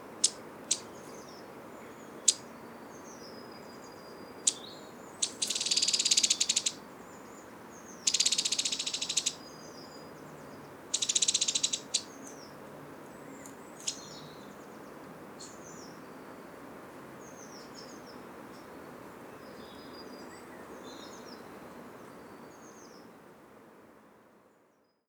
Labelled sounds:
Cetti's Warbler (Cettia cetti)
- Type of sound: call